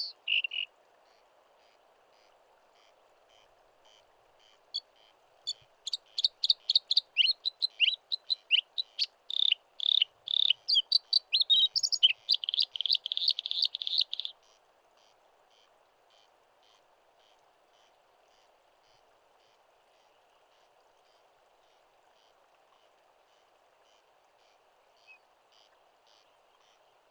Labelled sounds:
Bluethroat (Luscinia svecica)
- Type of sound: song